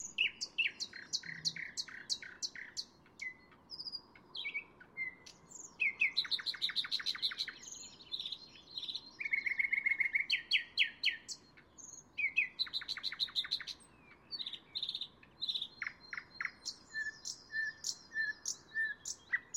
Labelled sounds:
Thrush Nightingale (Luscinia luscinia)
- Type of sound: Song
- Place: Hjälstaviken, Sweden
- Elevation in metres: 15
- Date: 2012-05-14
- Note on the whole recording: Newly arrived back on breeding grounds